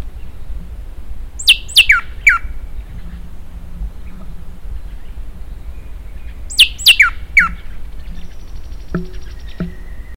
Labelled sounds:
Long-billed Wren (Cantorchilus longirostris)
- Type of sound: song